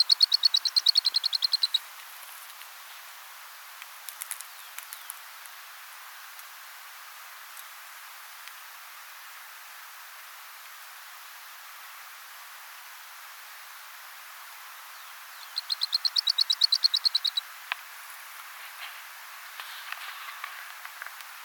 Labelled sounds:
Scale-throated Earthcreeper (Upucerthia dumetaria)
- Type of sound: song